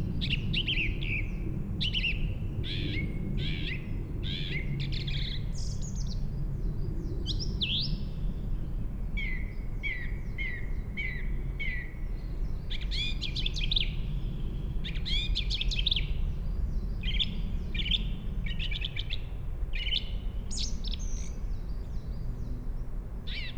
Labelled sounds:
Song Thrush (Turdus philomelos)
- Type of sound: song